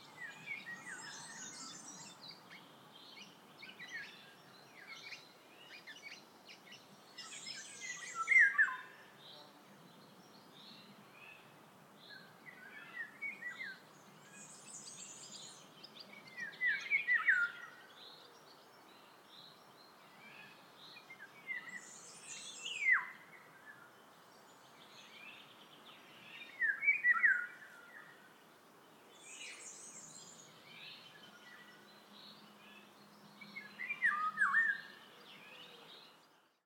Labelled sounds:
Eurasian Golden Oriole (Oriolus oriolus)